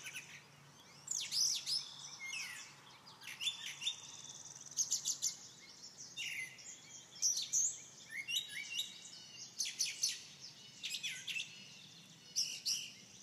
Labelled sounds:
Brown Thrasher (Toxostoma rufum)
- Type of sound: song